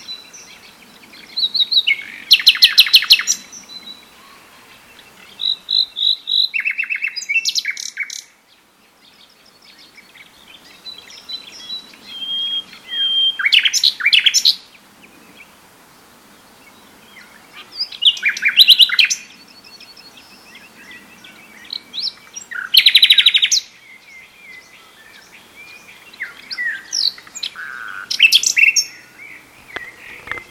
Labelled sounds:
Common Nightingale (Luscinia megarhynchos)
- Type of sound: song